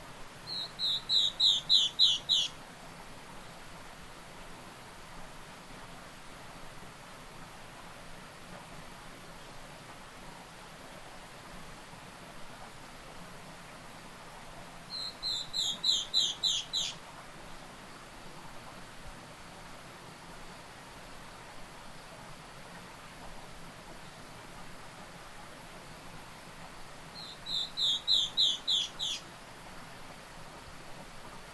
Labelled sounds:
Star-throated Antwren (Rhopias gularis)
- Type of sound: song
- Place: Rio Bonito de Baixo - Nova Friburgo - RJ, Brazil
- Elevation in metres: 850
- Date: 2016-06-04 16:30
- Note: Bushes by the brook at the edge of montane forest